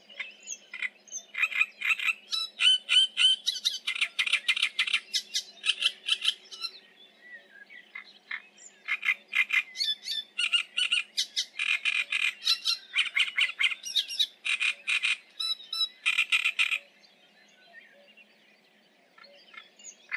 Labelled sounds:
Great Reed Warbler (Acrocephalus arundinaceus)
- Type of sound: song